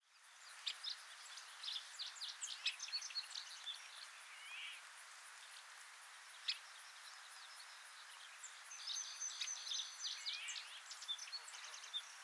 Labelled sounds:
White-winged Woodpecker (Dendrocopos leucopterus)
- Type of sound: call
- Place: Dashmandy, Балҷувон, Вилояти Хатлон, Tajikistan
- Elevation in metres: 1900
- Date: 2022-06-15 07:00